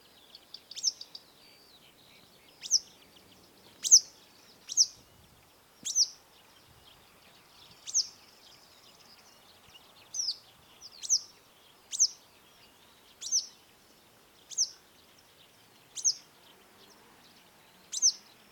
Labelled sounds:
Western Yellow Wagtail (Motacilla flava)
- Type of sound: alarm call
- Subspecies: flava
- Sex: female, male
- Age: adult
- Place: Gmina Kościan (near Łagiewniki), Kościan County, Greater Poland Voivodeship, Poland
- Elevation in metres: 70
- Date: 2022-06-12 11:58
- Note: Tree line and shrubs along a bypath in a meadows complex in a small river valley. Pair adult, one with a food. Third bird approach. Calls from a poplar top and in flight. The same birds as on XC818879, XC818881. No edit